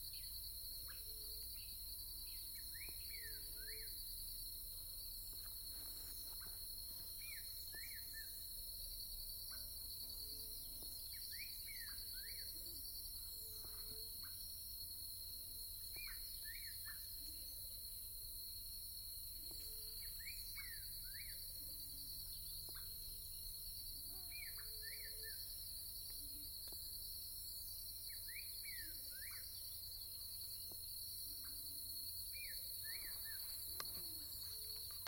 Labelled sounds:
Black-throated Grosbeak (Saltator fuliginosus)
- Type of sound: song